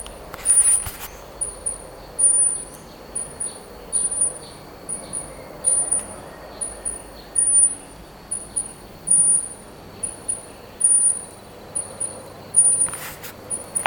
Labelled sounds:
Bornean Stubtail (Urosphena whiteheadi)
- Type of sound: song
- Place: Mt Kinabalu Nr Park HQ Sabah, Malaysia
- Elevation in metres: 1560
- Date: 2017-04-14 11:00